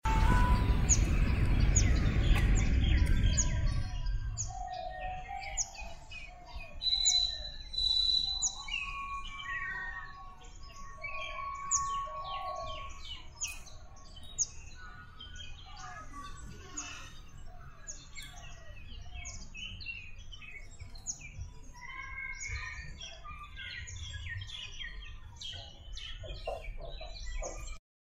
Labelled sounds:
Yellow-bellied Fantail (Chelidorhynx hypoxanthus)
- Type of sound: call
- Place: Dehradun, Dehradun, Uttarakhand, India
- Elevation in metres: 600
- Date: 2013-03-06 09:00